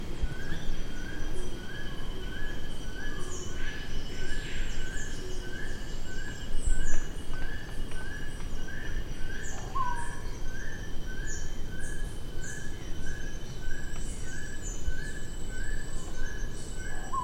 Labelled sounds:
Uniform Crake (Amaurolimnas concolor)
- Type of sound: song
- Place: Uruçuca, Uruçuca, Bahia, Brazil
- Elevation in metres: 150
- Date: 2016-01-25 06:30
- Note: The mistery is the series of mid freq notes, of about two notes per second,...that lasted for more than 3 min in the whole file. In the backgroud there are Lipaugus vociferans and Patagioenas speciosa. Any clue? Final ID by J Minns